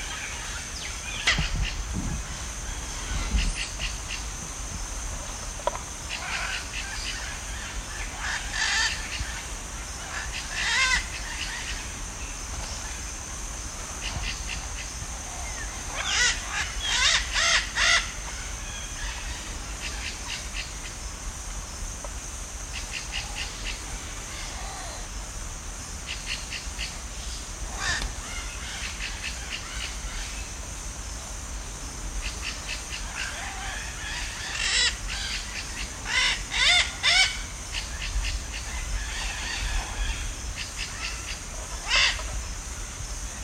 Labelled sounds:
Red-shouldered Macaw (Diopsittaca nobilis)
- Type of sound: call